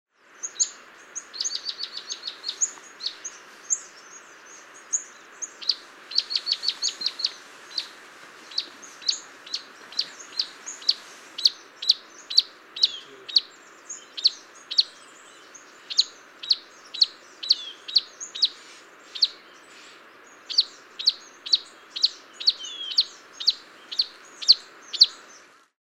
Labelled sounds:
White-tailed Nuthatch (Sitta himalayensis)
- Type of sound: call
- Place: Chopta, Kedarnath NP, Uttarakhand, India
- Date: 2019-04-18 08:00